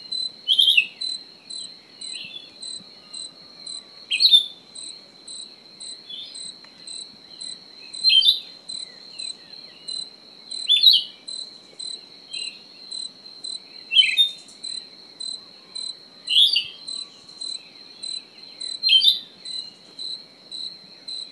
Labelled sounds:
Maranon Thrush (Turdus maranonicus)
- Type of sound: song